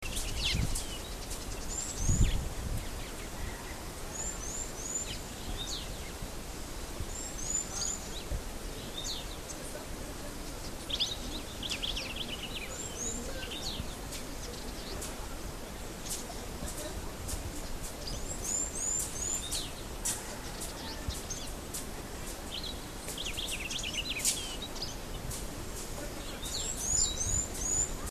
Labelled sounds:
Blue Waxbill (Uraeginthus angolensis)
- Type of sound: song
- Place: Caia, Sofala, Mozambique
- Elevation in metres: 30
- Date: 2012-04-25